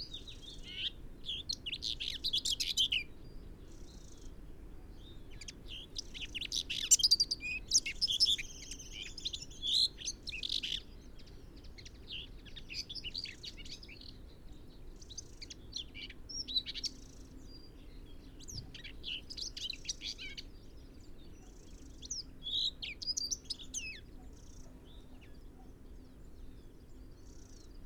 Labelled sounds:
Common Whitethroat (Curruca communis)